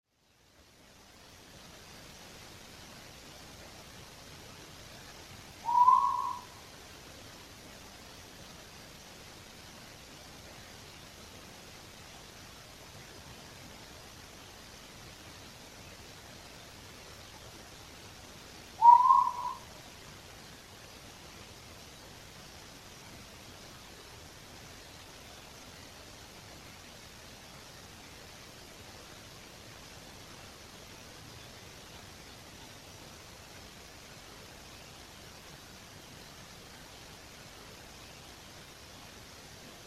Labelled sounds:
Tawny Owl (Strix aluco)
- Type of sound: call
- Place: Belchovi nivi, Strelcha, Pazardzhik Province, Bulgaria
- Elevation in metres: 600
- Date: 2016-04-21 21:03
- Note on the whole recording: The owl is at least 50 m away